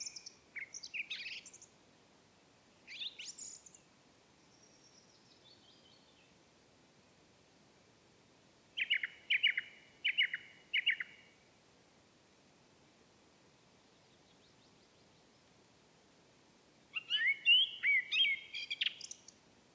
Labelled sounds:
Song Thrush (Turdus philomelos)
- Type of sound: song